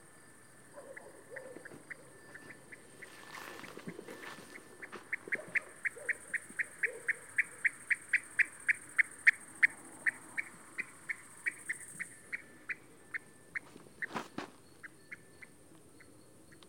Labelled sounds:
European Nightjar (Caprimulgus europaeus)
- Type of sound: alarm call
- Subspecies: meridionalis
- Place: Cisterna (Al Piano) (near Cisterna D'asti), Provincia di Asti, Piemonte, Italy
- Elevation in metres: 340
- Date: 2019-06-13 21:30